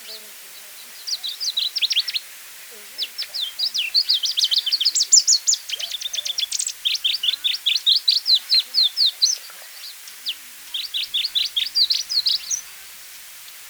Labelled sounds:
Pallas's Leaf Warbler (Phylloscopus proregulus)
- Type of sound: song